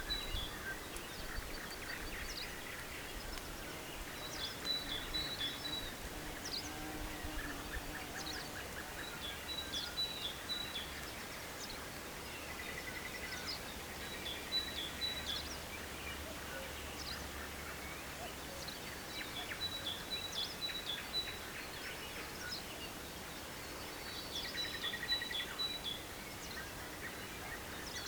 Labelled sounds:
Great Tit (Parus major)
- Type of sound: song